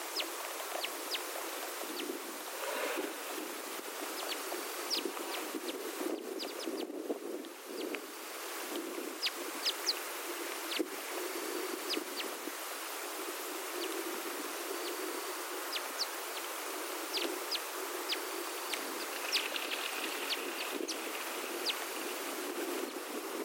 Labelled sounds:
Drakensberg Siskin (Crithagra symonsi)
- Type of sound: call
- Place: Barkly East, Drakensberg District, Eastern Cape, South Africa
- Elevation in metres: 2500
- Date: 2016-03-20 12:00
- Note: A small flock of these birds seen calling from a bramble bush in a very mountainous area